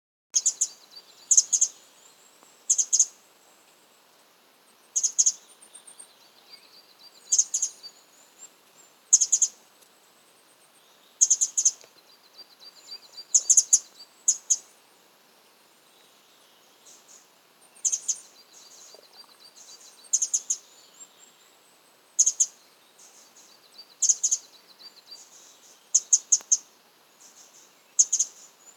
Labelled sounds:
Eurasian Wren (Troglodytes troglodytes)
- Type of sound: call
- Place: Taiwan, Taichung City
- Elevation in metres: 3500
- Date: 2021-05-26 08:00